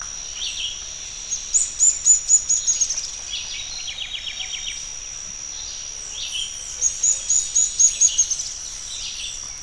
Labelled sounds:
Crested Spinetail (Cranioleuca subcristata)
- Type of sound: song
- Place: Casa Maria, Carabobo 700 -, Venezuela
- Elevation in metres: 750
- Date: 2003-07-23 07:30